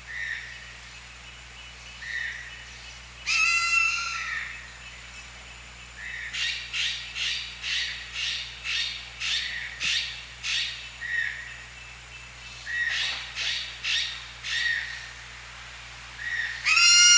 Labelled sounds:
Black Caracara (Daptrius ater)
- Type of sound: call